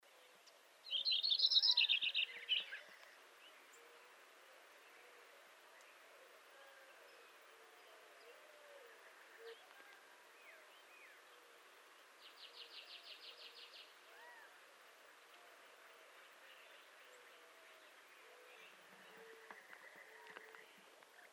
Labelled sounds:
Lincoln's Sparrow (Melospiza lincolnii)
- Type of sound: song
- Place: Portal, Arizona, United States
- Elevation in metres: 1400
- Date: 2015-05-12 05:20
- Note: one song by a wintering or migrating bird (this species does not often sing in this area in those roles)